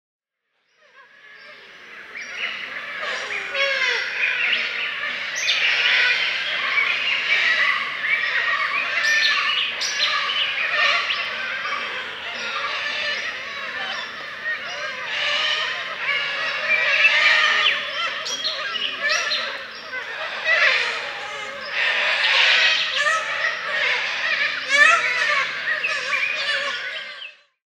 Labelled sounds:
Little Corella (Cacatua sanguinea)
- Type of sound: call, flight call
- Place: Middle Point, Northern Territory, Australia
- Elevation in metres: 0
- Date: 2012-09-07 07:30
- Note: large flock of corellas flying overhead